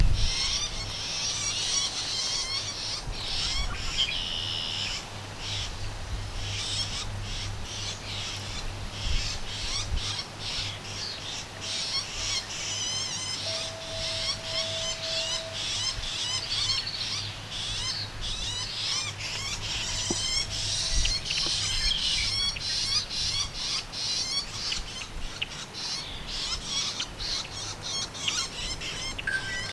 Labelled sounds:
Loggerhead Shrike (Lanius ludovicianus)
- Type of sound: begging call
- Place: Willow Island, Cameron Parish, Louisiana, United States
- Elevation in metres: 0
- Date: 2016-05-15 15:00